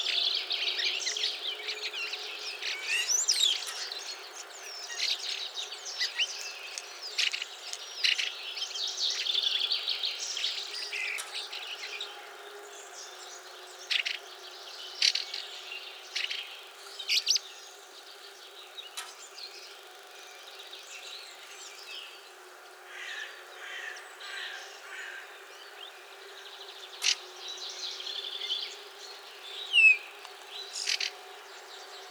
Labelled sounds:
Fieldfare (Turdus pilaris)